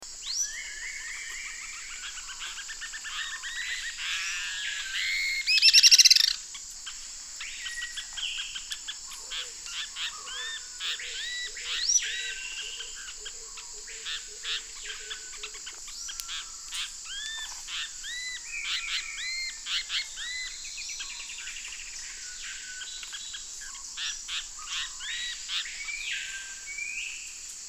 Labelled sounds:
Purplish Jacamar (Galbula chalcothorax)
- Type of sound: call
- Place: Yasuní Research Station, Parque Nacional Yasuní, Orellana, Ecuador
- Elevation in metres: 250
- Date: 2011-01-10 10:00
- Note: agressive calls from a trio of birds